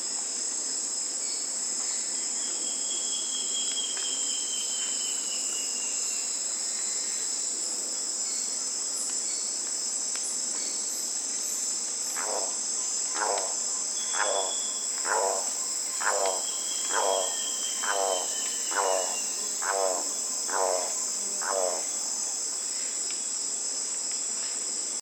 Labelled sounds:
Golden-collared Toucanet (Selenidera reinwardtii)
- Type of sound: song